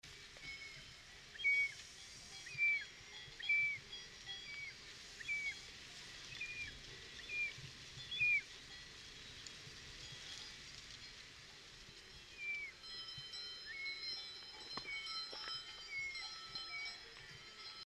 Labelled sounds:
Short-toed Snake Eagle (Circaetus gallicus)
- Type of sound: flight call
- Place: El Puerto, Somiedo, Asturies, Spain
- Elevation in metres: 1500
- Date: 2021-08-14 11:30